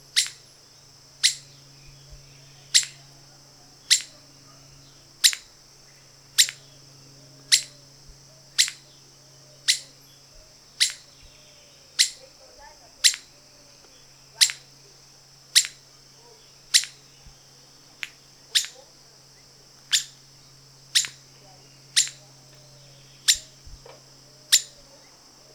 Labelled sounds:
Streaked Flycatcher (Myiodynastes maculatus)
- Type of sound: call